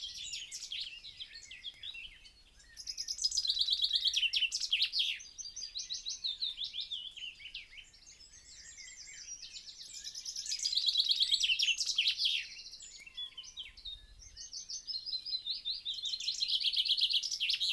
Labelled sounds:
Common Chaffinch (Fringilla coelebs)
- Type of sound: song